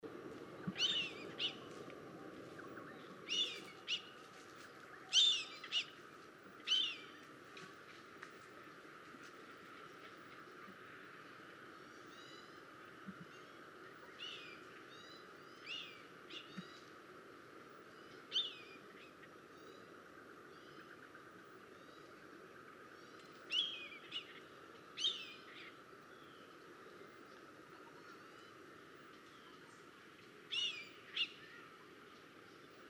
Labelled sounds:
Yellow-billed Kite (Milvus aegyptius)
- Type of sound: alarm call
- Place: Forêt de Bängr-Weoogo, Ouagadougou, Burkina Faso
- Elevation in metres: 300
- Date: 2012-12-18 07:30
- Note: Two individuals mobbing a Necrosyrtes